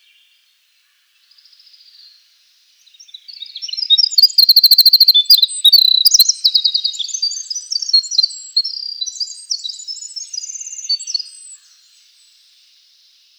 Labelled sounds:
Winter Wren (Troglodytes hiemalis)
- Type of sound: song